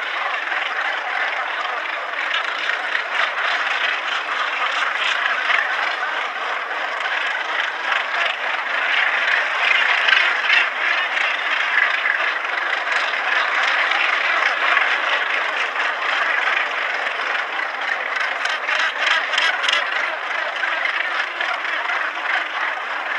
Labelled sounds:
Northern Gannet (Morus bassanus)
- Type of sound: call